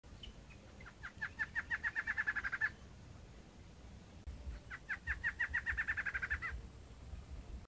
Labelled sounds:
Chestnut-backed Antshrike (Thamnophilus palliatus)
- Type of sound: song
- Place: Assentamentos no pé da Serra Grande-Pão de Açúcar-alagoas-Brasil, Brazil
- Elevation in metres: 200
- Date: 2012-07-14 07:48
- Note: estava sempre acompanhando uma chorro boi